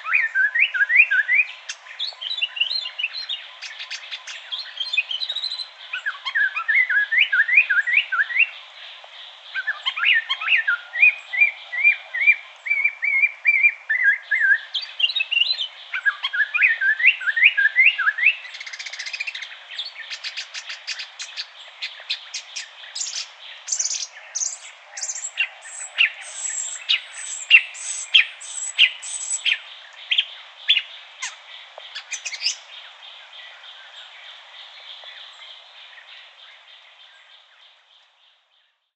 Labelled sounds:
Rüppell's Robin-Chat (Cossypha semirufa)
- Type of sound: song